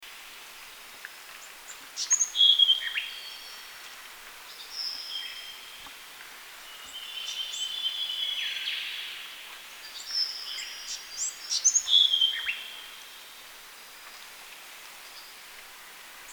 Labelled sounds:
Brown Thornbill (Acanthiza pusilla)
- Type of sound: song
- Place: Wirrawilla Rainforest walk, Toolangi, Victoria, Australia
- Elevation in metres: 650
- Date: 2015-10-13 10:43